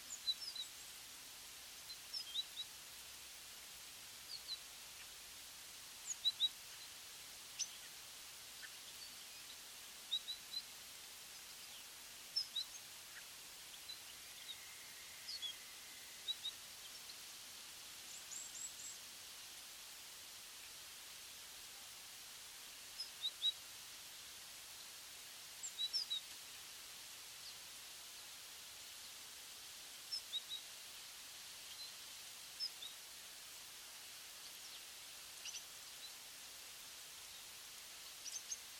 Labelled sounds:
Great Tit (Parus major)
- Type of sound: call